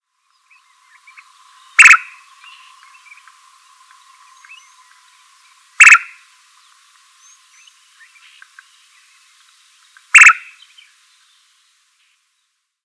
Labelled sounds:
Crimson-breasted Shrike (Laniarius atrococcineus)
- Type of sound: call
- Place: Klerksdorp, Southern DC, North West, South Africa
- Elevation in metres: 1400
- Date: 2019-03-12 06:00
- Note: Yet another of the calls made by the bird. From area of scattered bush